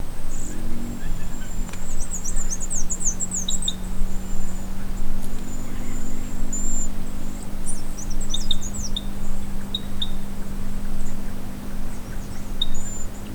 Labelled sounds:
Black-and-white Warbler (Mniotilta varia)
- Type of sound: song
- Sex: female, male
- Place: Peninsula Point, Bay de Noc Township (near Rapid River), Delta County, Michigan, United States
- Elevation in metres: 180
- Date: 2022-08-04 08:30
- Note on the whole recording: Unmodified recording made from the base of a large White Cedar tree. Both Black and white Warblers and a Purple Finch female were present in the tree. The recording has also been submitted as XC742993 under Purple Finch. The loudness and persistence of the Purple Finch decreases the quality of the Black and White Warbler song even though the warblers were foraging quite near the microphone